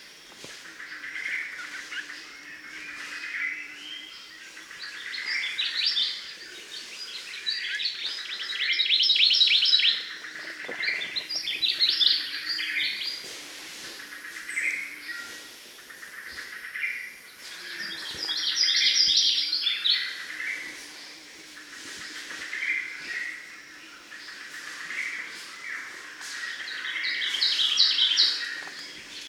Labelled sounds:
Laura's Woodland Warbler (Phylloscopus laurae)
- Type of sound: song